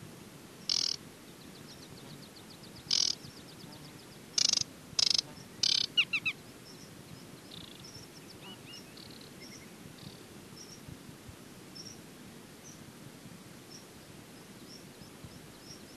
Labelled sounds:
Aquatic Warbler (Acrocephalus paludicola)
- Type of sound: song